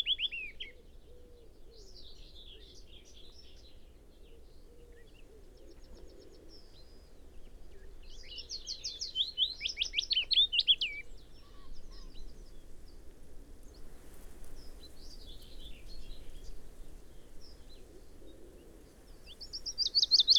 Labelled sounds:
Willow Warbler (Phylloscopus trochilus)
- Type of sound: song